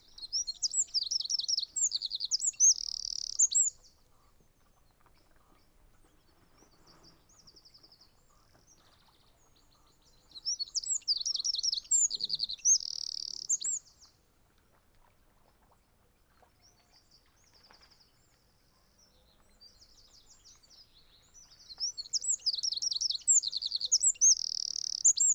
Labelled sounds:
Eurasian Wren (Troglodytes troglodytes)
- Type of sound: subsong